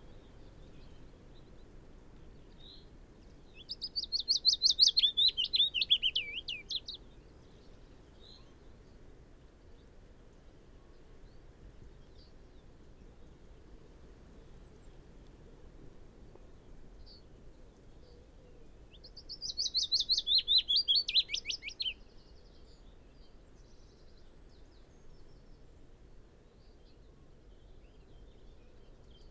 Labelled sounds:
Willow Warbler (Phylloscopus trochilus)
- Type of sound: song